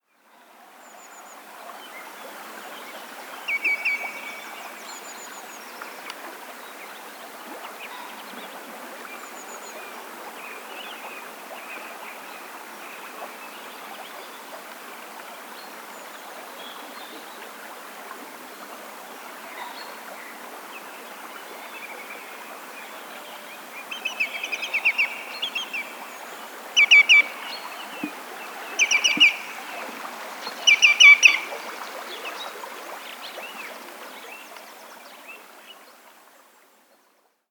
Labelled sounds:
Common Greenshank (Tringa nebularia)
- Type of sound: alarm call, call, flight call
- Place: Wicklow, County Wicklow, Ireland
- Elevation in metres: 180
- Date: 2017-01-20 09:30